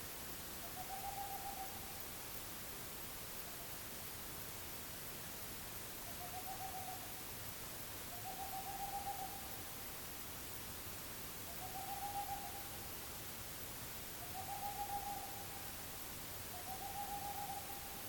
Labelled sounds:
Boreal Owl (Aegolius funereus)